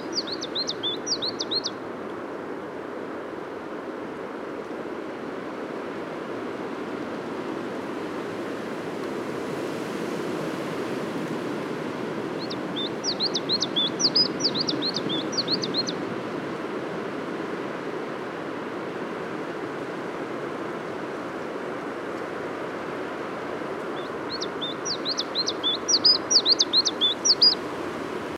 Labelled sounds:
Common Chiffchaff (Phylloscopus collybita)